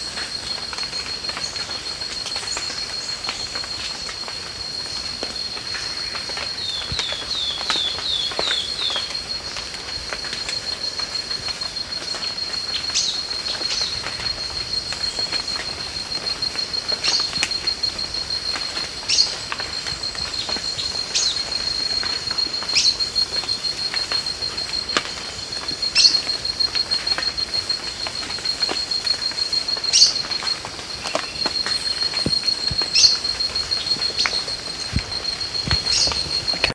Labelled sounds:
Plain-winged Antwren (Myrmotherula behni)